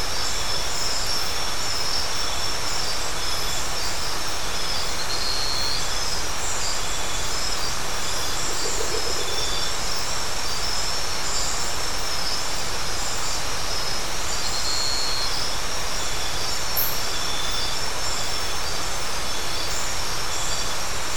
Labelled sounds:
Band-bellied Owl (Pulsatrix melanota)
- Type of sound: song